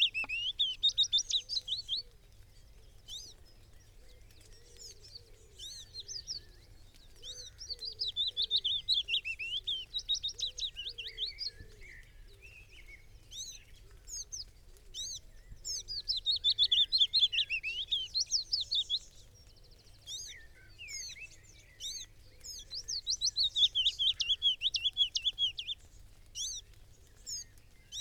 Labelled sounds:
Willow Warbler (Phylloscopus trochilus)